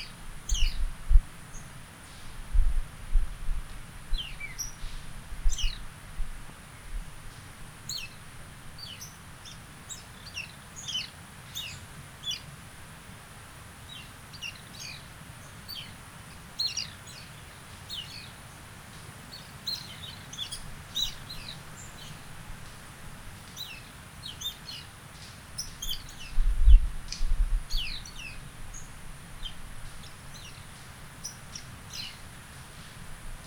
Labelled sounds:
Golden-collared Manakin (Manacus vitellinus)